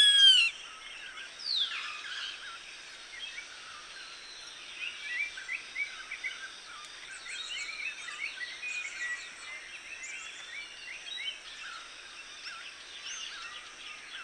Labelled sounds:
Lesser Yellownape (Picus chlorolophus)
- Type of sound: call